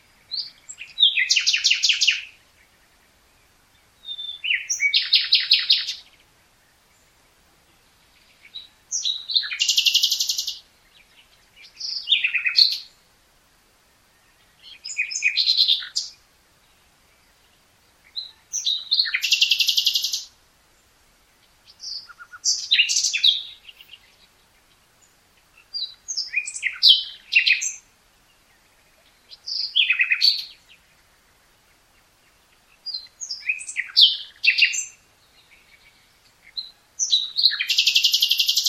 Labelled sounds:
Common Nightingale (Luscinia megarhynchos)
- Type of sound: song